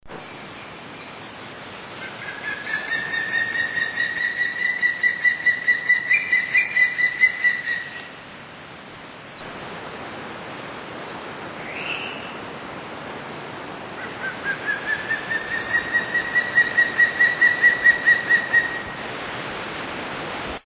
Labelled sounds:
Sulawesi Hawk-Eagle (Nisaetus lanceolatus)
- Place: Tangkoko Nature Reserve, Sulawesi, Indonesia
- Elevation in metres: 10
- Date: 2007-08-05 07:09